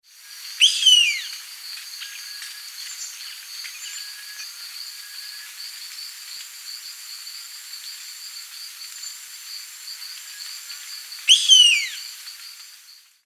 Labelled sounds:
Grey-lined Hawk (Buteo nitidus)
- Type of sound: song
- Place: Estancia Caparu, Santa Cruz, Bolivia
- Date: 2005-02-12